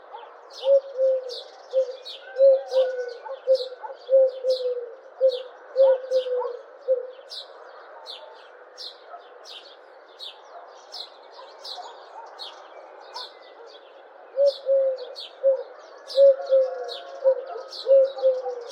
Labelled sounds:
Eurasian Collared Dove (Streptopelia decaocto)
- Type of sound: song
- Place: Limni Agias, Chania, Crete, Greece
- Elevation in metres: 40
- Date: 2013-05-04 05:00
- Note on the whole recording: Feral dogs and motorbikes in the background, Filtered 400Hz HighPass Filter and above 2 Khz to reduce volume of Italian sparrows